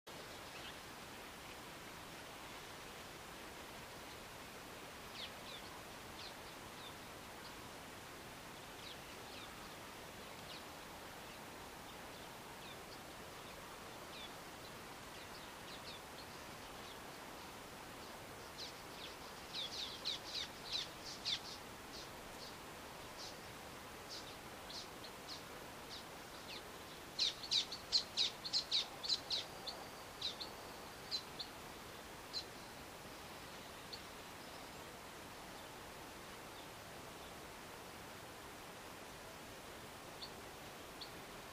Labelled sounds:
Common Waxbill (Estrilda astrild)
- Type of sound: call
- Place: corredor verde del guadiamar, sevilla, andalucía, Spain
- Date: 2015-09-14